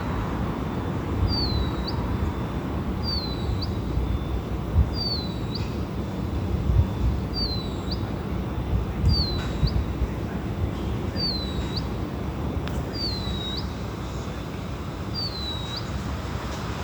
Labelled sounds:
Band-winged Nightjar (Systellura longirostris)
- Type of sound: song
- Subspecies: longirostris
- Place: Rua Lopes Quintas, Rio de Janeiro, Brazil
- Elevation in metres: 30
- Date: 2020-07-02 18:00
- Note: Urban area, bird on the roof of a building